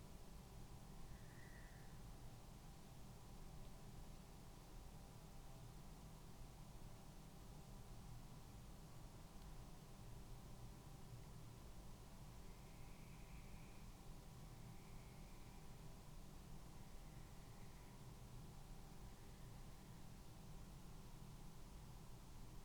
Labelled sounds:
Tawny Owl (Strix aluco)